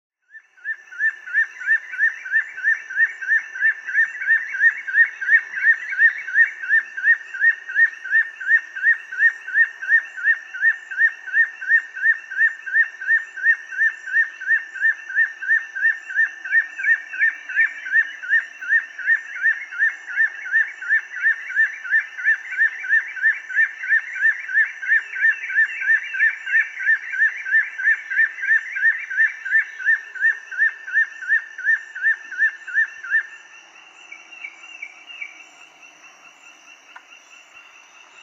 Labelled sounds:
Spotted Puffbird (Bucco tamatia)
- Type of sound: song
- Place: Mozeskreek area, W Suriname, Suriname
- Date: 2011-03-14